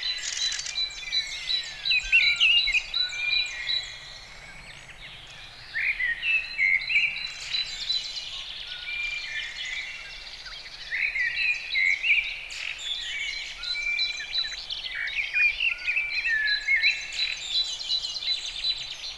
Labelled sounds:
Mistle Thrush (Turdus viscivorus)
- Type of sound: call